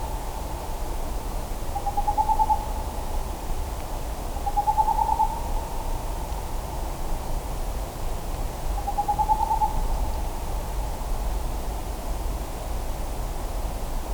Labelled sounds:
Boreal Owl (Aegolius funereus)
- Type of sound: song